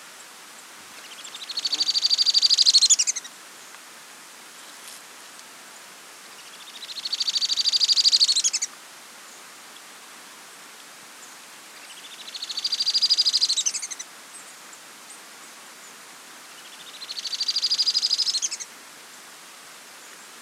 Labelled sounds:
Black-throated Thistletail (Asthenes harterti)
- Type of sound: song